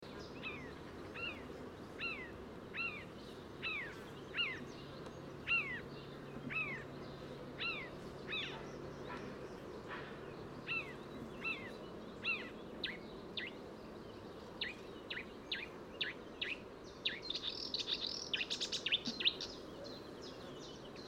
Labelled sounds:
Marsh Warbler (Acrocephalus palustris)
- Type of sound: song
- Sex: male
- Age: adult
- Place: Arrondissement de Pontarlier (near Sainte-Colombe), Doubs, Bourgogne-Franche-Comté, France
- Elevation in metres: 800
- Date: 2022-06-21 08:27